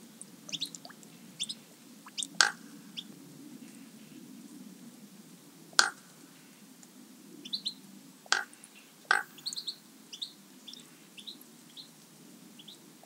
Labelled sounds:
Northern Raven (Corvus corax)
- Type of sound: call